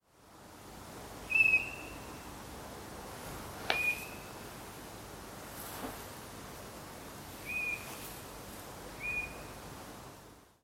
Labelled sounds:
European Golden Plover (Pluvialis apricaria)
- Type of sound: flight call, nocturnal flight call
- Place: Tartu, Tartu linn, Tartu maakond, Estonia
- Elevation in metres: 70
- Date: 2018-08-16 23:15